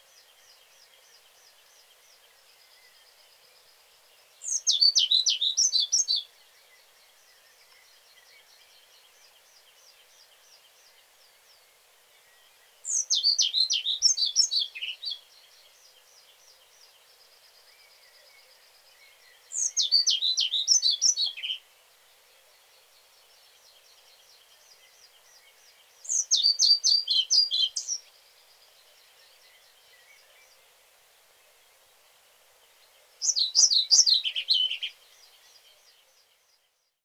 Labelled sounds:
European Pied Flycatcher (Ficedula hypoleuca)
- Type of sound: song